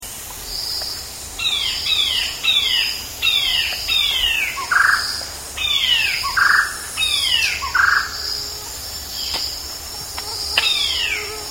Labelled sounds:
Moustached Wren (Pheugopedius genibarbis)
- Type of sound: vocalizations
- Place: Sajta, Cochabamba, Bolivia
- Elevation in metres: 250
- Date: 1994-11-29 17:30
- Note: Score for single descending calls